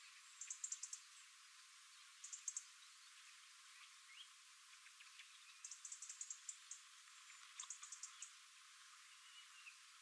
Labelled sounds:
European Robin (Erithacus rubecula)
- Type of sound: call